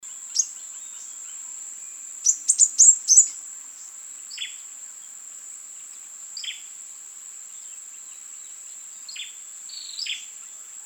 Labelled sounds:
Crimson Sunbird (Aethopyga siparaja)
- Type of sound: song
- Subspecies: siparaja
- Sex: male
- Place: North Siberut, Kepulauan Mentawai, West Sumatra, Indonesia
- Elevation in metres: 50
- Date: 2019-08-23 08:10